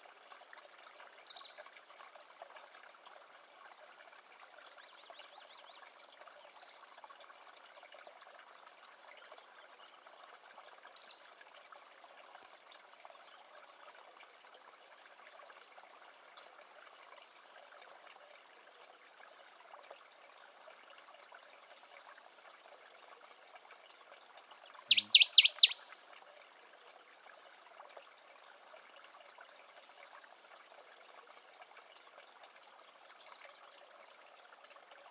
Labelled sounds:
Dusky Warbler (Phylloscopus fuscatus)
- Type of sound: song